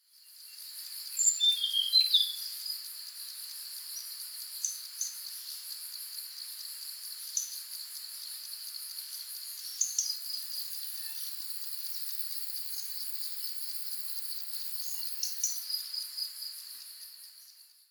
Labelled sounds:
Hainan Blue Flycatcher (Cyornis hainanus)
- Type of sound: call, song
- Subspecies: hainanus
- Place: Vang Nam Phueng, Vientiane Prefecture, Laos
- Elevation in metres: 220
- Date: 2021-10-17 08:15